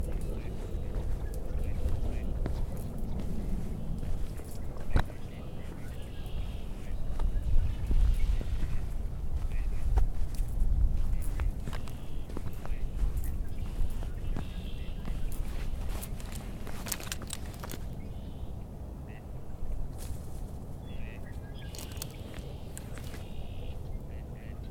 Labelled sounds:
Gadwall (Mareca strepera)
- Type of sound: call
- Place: Lyndhurst, Bergen County, New Jersey, United States
- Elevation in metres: 0
- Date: 2022-02-26 08:30